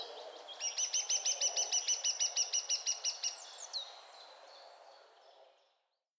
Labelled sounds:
Lesser Spotted Woodpecker (Dryobates minor)
- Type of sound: song
- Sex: male
- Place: Wileroltigen, Laupen, Bern, Switzerland
- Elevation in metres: 550
- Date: 2018-03-25 09:30
- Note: same ind. as XC407219 & XC407221